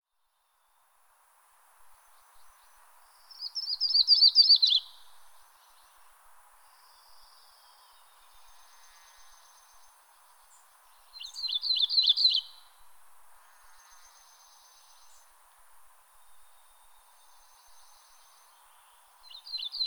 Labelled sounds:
Audubon's Warbler (Setophaga auduboni)
- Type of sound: song
- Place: May Lake, Yosemite NP, California, United States
- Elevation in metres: 2700
- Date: 2007-07-02 08:21